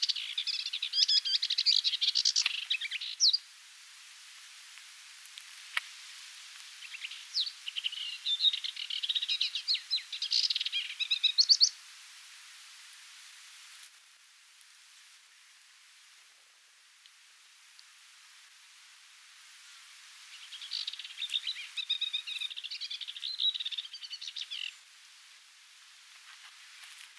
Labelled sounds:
Sykes's Warbler (Iduna rama)
- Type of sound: song